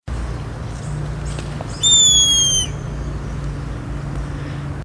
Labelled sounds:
Harris's Hawk (Parabuteo unicinctus)
- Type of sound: call
- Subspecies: harrisi
- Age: juvenile
- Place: Imbabura: Lago San Pablo, Ecuador
- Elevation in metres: 2835
- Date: 2022-09-06 11:03
- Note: All recordings this day the same adult and juvenile